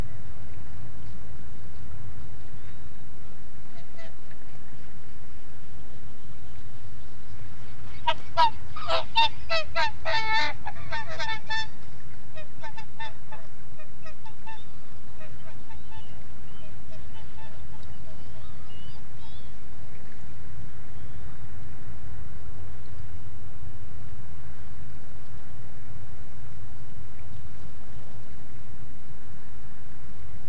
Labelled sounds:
Whooper Swan (Cygnus cygnus)
- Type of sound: nocturnal flight call
- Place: Carne, Wexford, County Wexford, Ireland
- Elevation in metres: 0
- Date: 2022-12-01 02:00